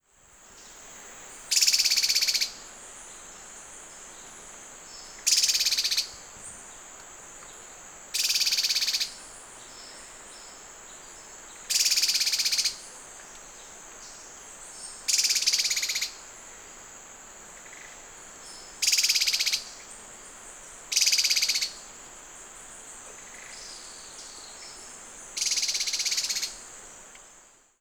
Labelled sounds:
Spot-winged Antbird (Myrmelastes leucostigma)
- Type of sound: alarm call
- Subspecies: subplumbeus
- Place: Arutam community, Ecuador
- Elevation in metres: 950
- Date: 2015-02-13 12:00